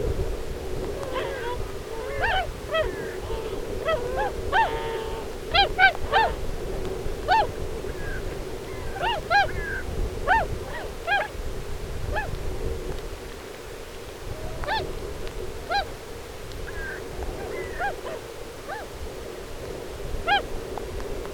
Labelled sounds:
Tundra Swan (Cygnus columbianus)